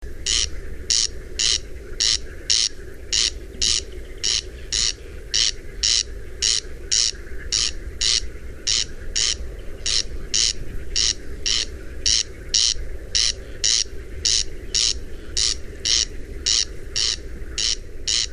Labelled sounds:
Corn Crake (Crex crex)
- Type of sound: song
- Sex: male
- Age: adult
- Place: Varennes-le-Grand, Saône-et-Loire, Bourgogne-Franche-Comté, France
- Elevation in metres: 170
- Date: 2021-06-01 23:30